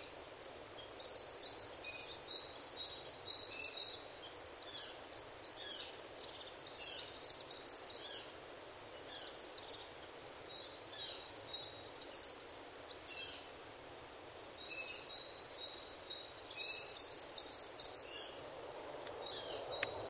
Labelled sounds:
Eurasian Bullfinch (Pyrrhula pyrrhula)
- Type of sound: call